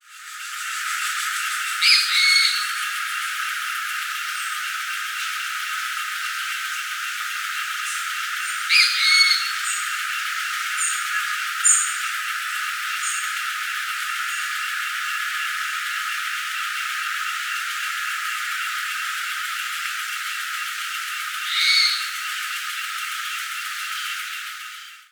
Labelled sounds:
Great Kiskadee (Pitangus sulphuratus)
- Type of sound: call, song
- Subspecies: sulphuratus
- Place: Av. Bem-te-vi 02 (near Manaus), Manaus, Amazonas, Brazil
- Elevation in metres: 80
- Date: 2020-02-22 08:00